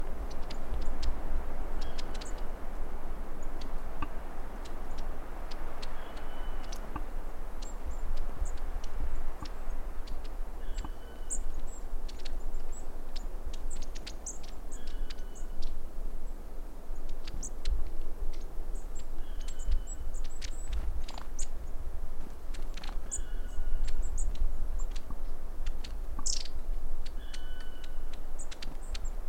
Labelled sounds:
Long-tailed Tit (Aegithalos caudatus)
- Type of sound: call
- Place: Gmina Zagórz (near Mokre), sanocki, Województwo podkarpackie, Poland
- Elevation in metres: 460
- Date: 2018-03-23 16:30
- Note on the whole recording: 4 ex, foraging